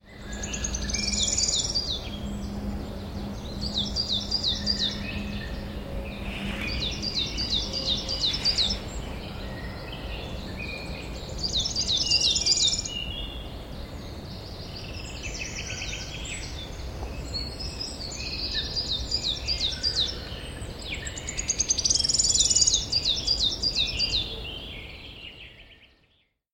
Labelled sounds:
Wood Warbler (Phylloscopus sibilatrix)
- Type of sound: song
- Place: Berlin, Berlin, Germany
- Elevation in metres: 70
- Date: 2014-05-10 00:00